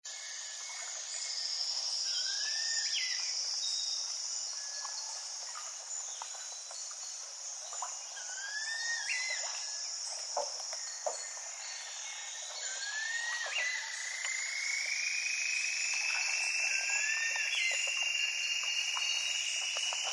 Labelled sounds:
Rufous-tailed Flatbill (Ramphotrigon ruficauda)
- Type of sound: song
- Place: Ecuador Sacha Lodge, Sucumbios, Ecuador
- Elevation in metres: 250
- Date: 2010-02-18 07:00